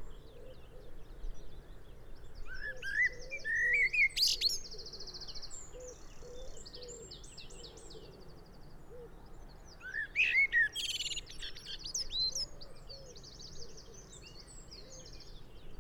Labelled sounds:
Common Blackbird (Turdus merula)
- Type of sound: song